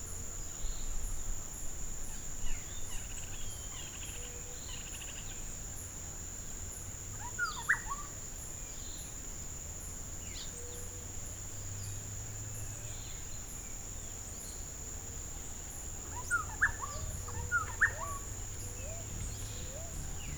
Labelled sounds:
Black-bellied Wren (Pheugopedius fasciatoventris)
- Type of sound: song
- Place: San Francisco Nature Reserve, Torti, Panama
- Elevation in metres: 320
- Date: 2017-02-10 07:13